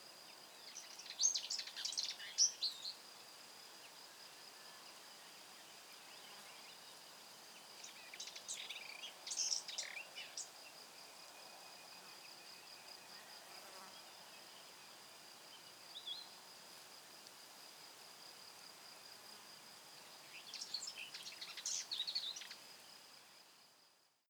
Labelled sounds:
Eastern Subalpine Warbler (Curruca cantillans)